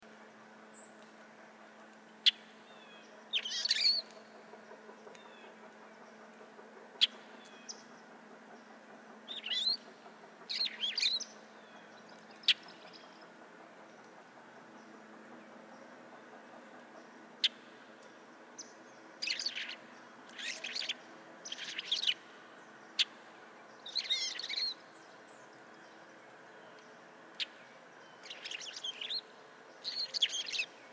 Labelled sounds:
Rusty Blackbird (Euphagus carolinus)
- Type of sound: call, song
- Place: Beaver Brook Great Meadow, Hollis, Hillsborough County, New Hampshire, United States
- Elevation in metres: 60
- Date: 2019-10-26 11:30